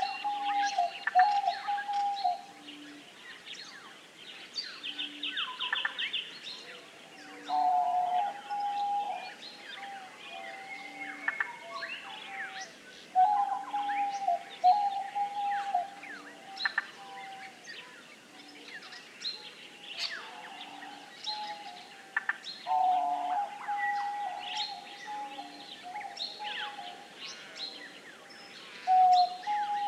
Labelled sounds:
Diamond Dove (Geopelia cuneata)
- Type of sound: song